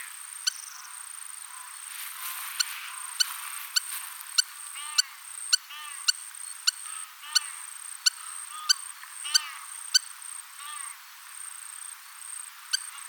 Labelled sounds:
Spur-winged Lapwing (Vanellus spinosus)
- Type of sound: call